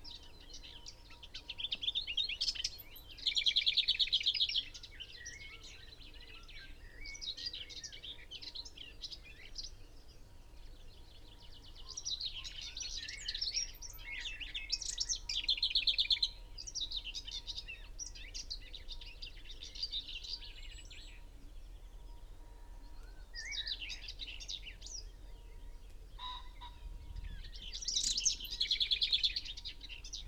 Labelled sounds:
Lesser Whitethroat (Curruca curruca)
- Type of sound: song